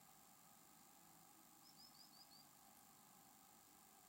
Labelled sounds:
Common Sandpiper (Actitis hypoleucos)
- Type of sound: flight call, nocturnal flight call
- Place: Lelystad, Flevoland, Netherlands
- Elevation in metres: 0
- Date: 2018-09-13 22:22